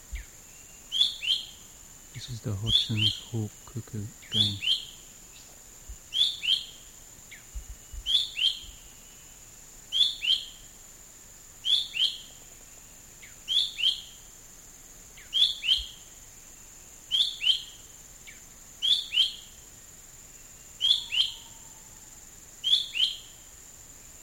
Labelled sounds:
Malaysian Hawk-Cuckoo (Hierococcyx fugax)
- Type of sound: song